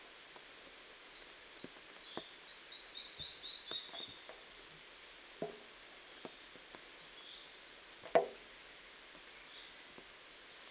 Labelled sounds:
Red-breasted Flycatcher (Ficedula parva)
- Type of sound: song
- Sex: male
- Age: adult
- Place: Backavången, Eriksberg, Blekinge County, Sweden
- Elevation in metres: 20
- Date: 2017-06-04 15:30
- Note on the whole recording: Vid inspelningen regnade det och vattendroppar skapar bakgrundsljud från parabolen